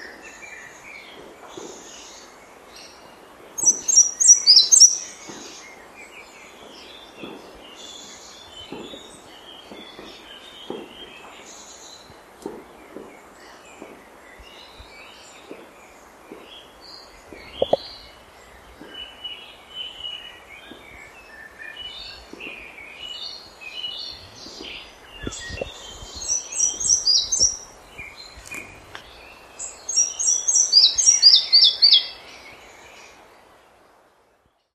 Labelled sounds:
Red-breasted Flycatcher (Ficedula parva)
- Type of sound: song